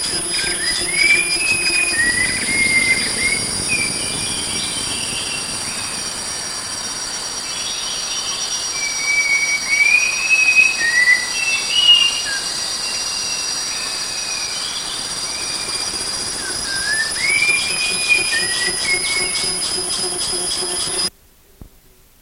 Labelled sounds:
Sooty-capped Babbler (Malacopteron affine)
- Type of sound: song